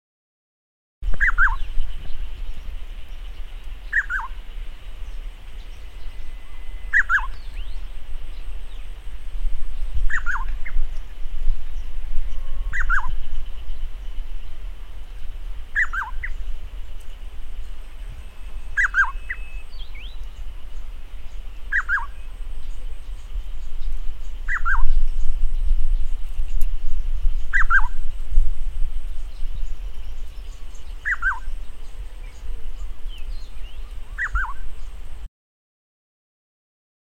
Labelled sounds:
Rusty-cheeked Scimitar Babbler (Erythrogenys erythrogenys)
- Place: Shemgang, Bhutan
- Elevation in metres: 1200
- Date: 2010-01-05